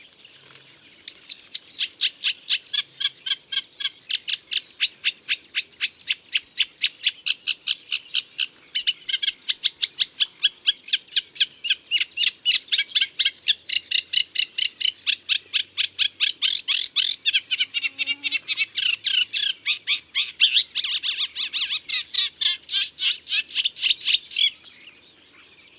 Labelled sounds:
Eurasian Reed Warbler (Acrocephalus scirpaceus)
- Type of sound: song
- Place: Liepājas ezers, Aizraķe, Latvia
- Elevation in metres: 0
- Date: 2005-06-16 05:40